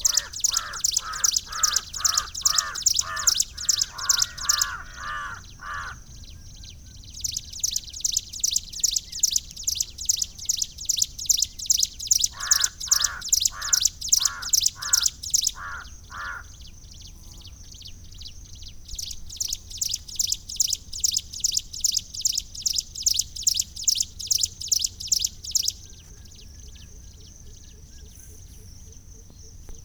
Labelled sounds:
Jungle Prinia (Prinia sylvatica)